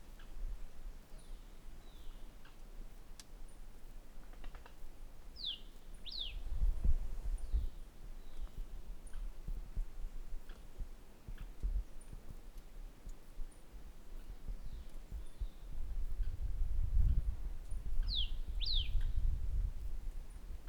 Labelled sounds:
Slaty Brushfinch (Atlapetes schistaceus)